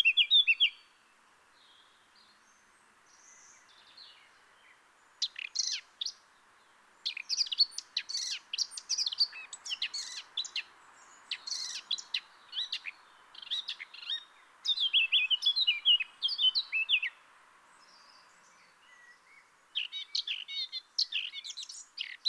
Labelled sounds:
Eurasian Blackcap (Sylvia atricapilla)
- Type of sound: song